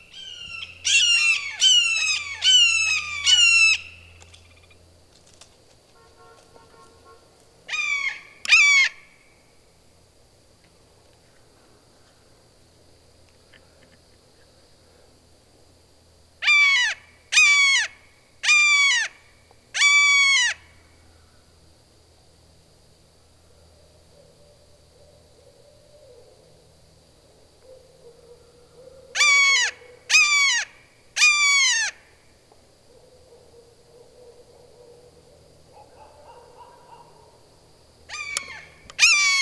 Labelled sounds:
Red-shouldered Hawk (Buteo lineatus)
- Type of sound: call